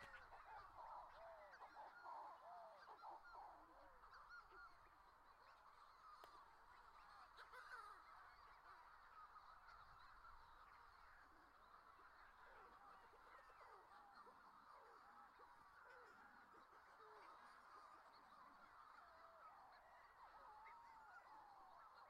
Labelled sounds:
Manx Shearwater (Puffinus puffinus)